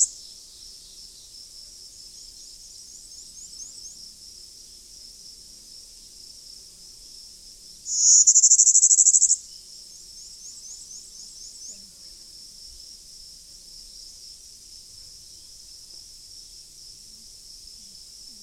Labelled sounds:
Golden-winged Warbler (Vermivora chrysoptera)
- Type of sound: song